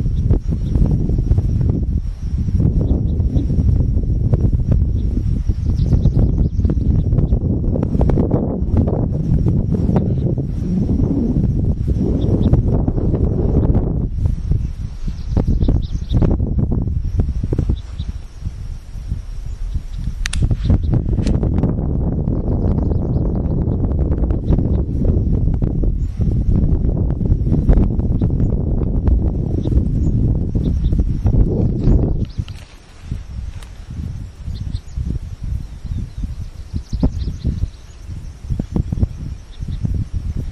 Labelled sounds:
Ochre-breasted Pipit (Anthus nattereri)
- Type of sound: song